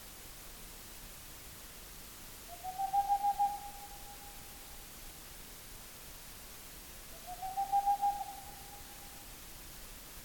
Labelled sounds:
Boreal Owl (Aegolius funereus)
- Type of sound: song